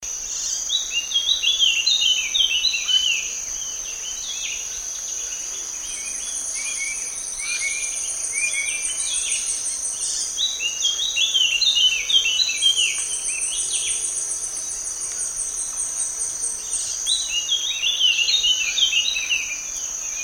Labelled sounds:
Yellow-ringed White-eye (Heleia wallacei)
- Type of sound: song
- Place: Flores, East of Labuanbajo, Indonesia
- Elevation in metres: 360
- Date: 2015-07-30 10:00